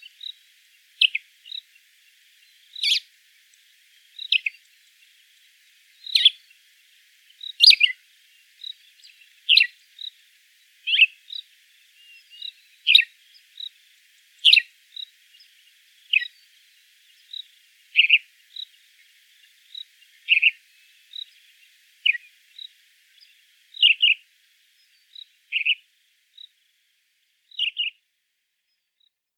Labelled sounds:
Eastern Clapper Lark (Mirafra fasciolata)
- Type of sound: call